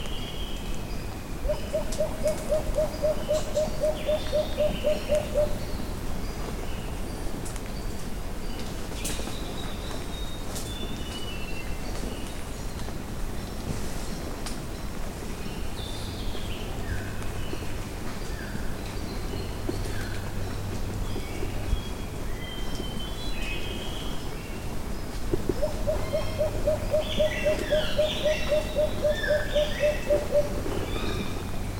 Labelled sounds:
Bar-tailed Cuckoo-Dove (Macropygia nigrirostris)
- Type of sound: call
- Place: near Lake Habbema, Snow Mountains, Papua, Indonesia
- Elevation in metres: 2800
- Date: 2017-10-16